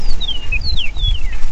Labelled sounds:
Eastern Meadowlark (Sturnella magna)
- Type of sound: song
- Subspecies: lilianae
- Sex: male
- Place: Stateline Rd. east of Portal, San Simon Valley, Cochise County, Arizona, United States
- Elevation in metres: 1300
- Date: 2010-08-13 07:30
- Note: Amplification used in Audacity